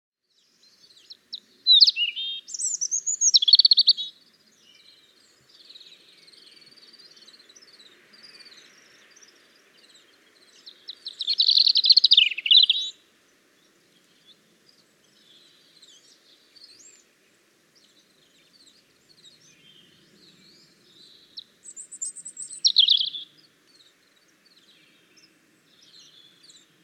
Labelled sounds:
European Robin (Erithacus rubecula)
- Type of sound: song
- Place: Le Dévoluy, Hautes-Alpes, Provence-Alpes-Côte d'Azur, France
- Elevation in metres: 1000
- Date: 2011-05-16